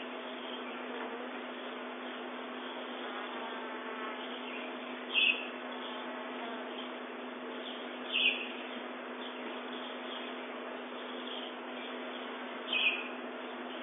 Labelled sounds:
Pink Pigeon (Nesoenas mayeri)
- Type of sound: song